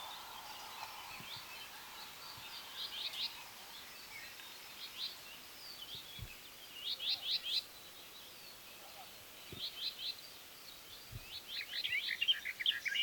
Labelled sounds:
Garden Warbler (Sylvia borin)
- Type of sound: song